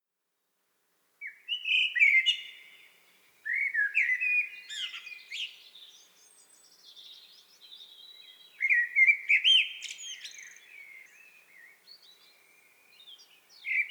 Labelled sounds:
Common Blackbird (Turdus merula)
- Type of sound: song
- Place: Essen-Werden, Ruhrgebiet, Nordrhein-Westfalen, Germany
- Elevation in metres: 60
- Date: 2018-03-25 05:59